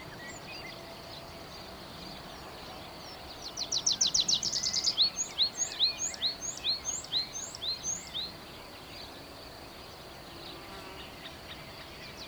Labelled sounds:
Tree Pipit (Anthus trivialis)
- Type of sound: song